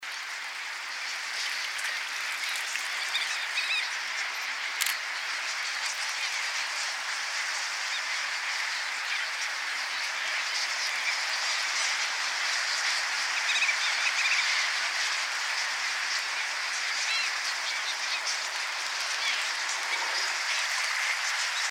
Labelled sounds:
Fairy Prion (Pachyptila turtur)
- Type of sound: call
- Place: Hauraki Gulf, Auckland, New Zealand
- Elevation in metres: -50
- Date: 2015-11-26 15:00
- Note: Sounds from a massive feeding frenzy. The giggling sounds were from the Pachyptila